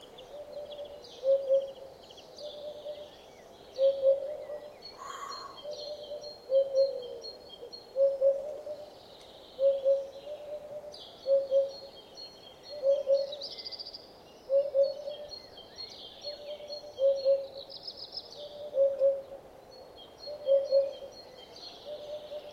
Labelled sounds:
Eurasian Hoopoe (Upupa epops)
- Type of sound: song
- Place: La Faute-sur-Mer, Vendée, Pays de la Loire, France
- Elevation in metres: 0
- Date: 2017-05-27 06:30